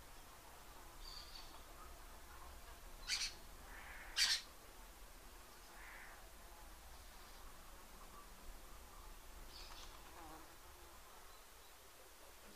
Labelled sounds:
Lesser Kestrel (Falco naumanni)